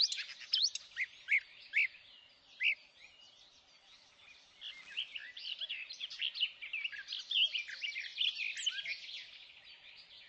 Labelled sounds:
Marsh Warbler (Acrocephalus palustris)
- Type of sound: song